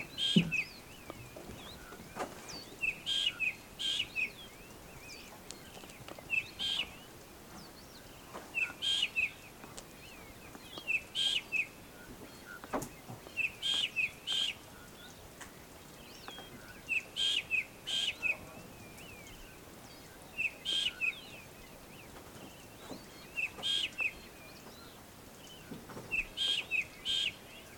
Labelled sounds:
Fork-tailed Drongo (Dicrurus adsimilis)
- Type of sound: song
- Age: adult
- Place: Kgalagadi District, Rooiputs lodge, Botswana
- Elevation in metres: 900
- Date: 2017-01-09 05:00
- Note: Not modified, dry sand arid, bird was not seen because it was yet dark. Could it be Groundscraper Thrush, Psophocichla litsitsirupa?